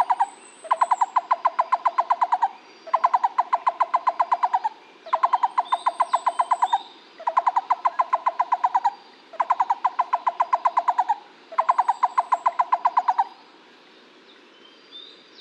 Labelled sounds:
Chinese Barbet (Psilopogon faber)
- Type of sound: song